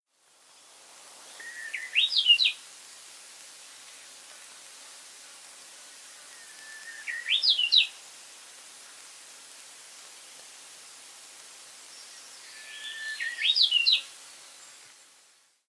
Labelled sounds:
Philippine Bush Warbler (Horornis seebohmi)
- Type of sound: song
- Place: Mount Polis, Luzon, Philippines
- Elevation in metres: 1645
- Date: 1985-03-03 07:00